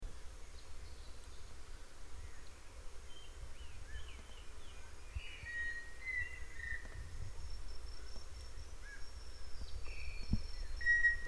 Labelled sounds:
Pheasant Cuckoo (Dromococcyx phasianellus)
- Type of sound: song
- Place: Forestal Belga (Cruce Caballero), San Pedro, Misiones, Argentina
- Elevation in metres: 420
- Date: 2019-10-13 10:00
- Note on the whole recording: BLL522-22 "AVES ARGENTINAS/AOP Inventario Fauna"